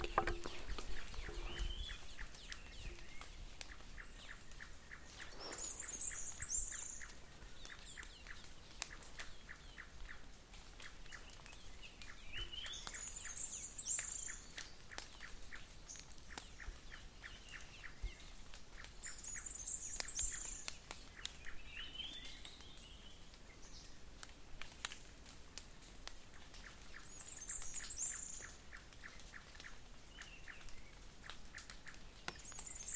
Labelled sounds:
Blackish Tapaculo (Scytalopus latrans)
- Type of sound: song
- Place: Santa Rosa de Osos, Antioquia, Colombia
- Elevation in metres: 2700
- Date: 2016-04-14 06:00
- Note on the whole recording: the same individual than in the recording XC330092